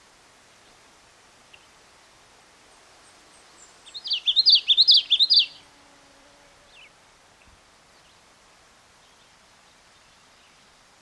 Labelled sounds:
Common Yellowthroat (Geothlypis trichas)
- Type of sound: song